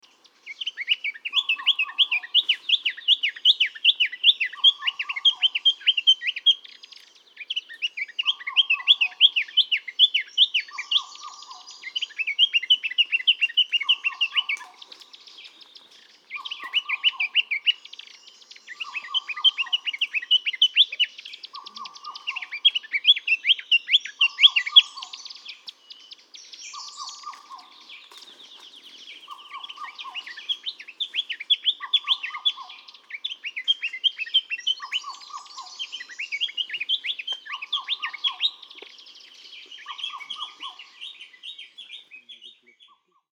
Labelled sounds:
Dark Newtonia (Newtonia amphichroa)
- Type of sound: song
- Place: Toamasina Province; Andasibe-Mantadia National Park, Mantadia, Madagascar
- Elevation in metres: 950
- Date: 2015-10-26 08:41